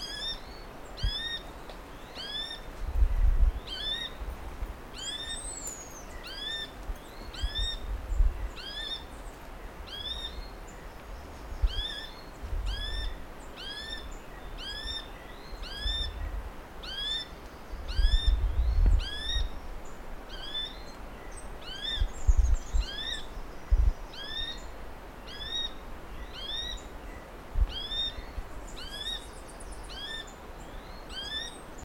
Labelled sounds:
Rufous Spinetail (Synallaxis unirufa)
- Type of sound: song